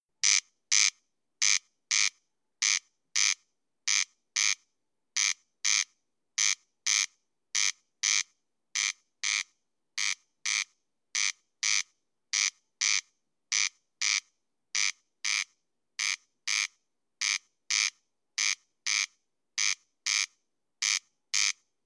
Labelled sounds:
Corn Crake (Crex crex)
- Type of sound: song
- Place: Burge, Gotland, Sweden
- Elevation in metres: 50
- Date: 2015-05-27 00:08